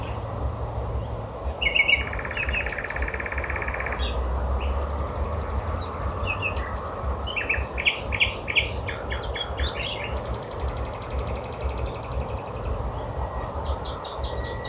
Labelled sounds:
Common Nightingale (Luscinia megarhynchos)
- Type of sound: song
- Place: Arrondissement Antwerpen (near Borsbeek), Antwerpen, Vlaams Gewest, Belgium
- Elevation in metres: 10
- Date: 2022-05-22 00:34